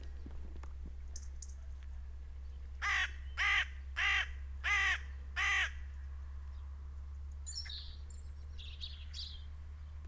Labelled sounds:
Carrion Crow (Corvus corone)
- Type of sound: call, flight call
- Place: Ryedale District, (near Helperthorpe), North Yorkshire, England, United Kingdom
- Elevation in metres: 80
- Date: 2020-11-10 07:55